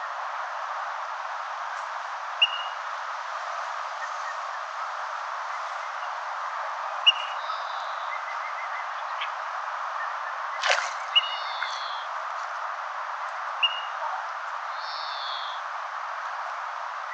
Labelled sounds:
Little Grebe (Tachybaptus ruficollis)